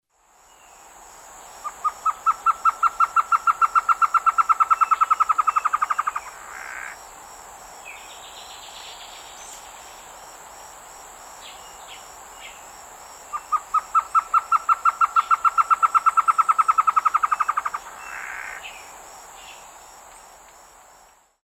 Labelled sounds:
Great Antshrike (Taraba major)
- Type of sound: song
- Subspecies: transandeanus
- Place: Esmeraldas: Playa de Oro, village and vicinity, Río Santiago, Ecuador
- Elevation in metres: 60
- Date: 1996-05-27